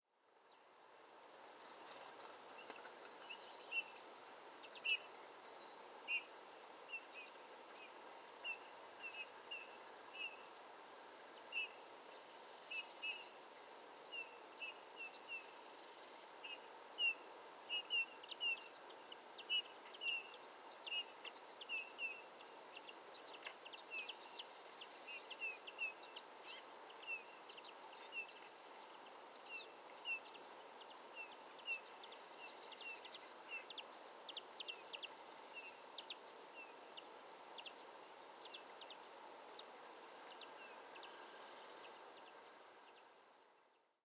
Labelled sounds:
Eurasian Bullfinch (Pyrrhula pyrrhula)
- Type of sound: call, flight call
- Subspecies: pyrrhula
- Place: Landsort, Nynäshamn Municipality, Stockholms län, Sweden
- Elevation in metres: 10
- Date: 2023-11-09 09:00
- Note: Calls from diurnal migrants on passage